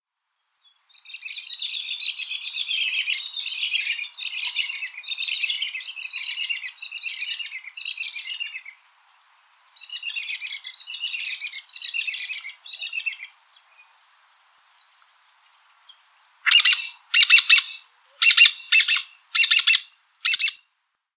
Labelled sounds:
Brown-hooded Kingfisher (Halcyon albiventris)
- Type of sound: call
- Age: adult
- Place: City of Matlosana, Southern DC, North West, South Africa
- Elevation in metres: 1300
- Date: 2020-03-03 15:30
- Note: Calling while perched in tree, then calling as flying overhead. Noise reduced